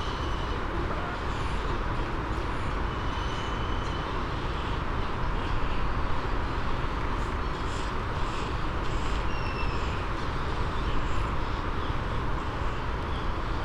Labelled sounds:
Bonin Petrel (Pterodroma hypoleuca)